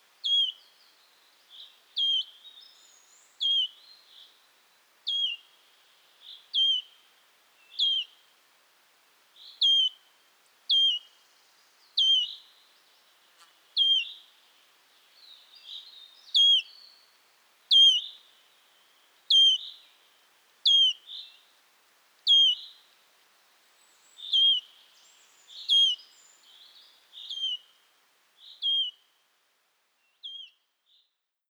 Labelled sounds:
Wood Warbler (Phylloscopus sibilatrix)